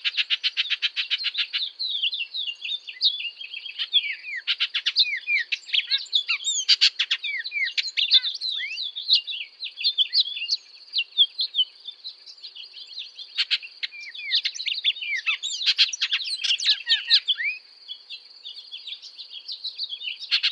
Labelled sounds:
Bullock's Oriole (Icterus bullockii)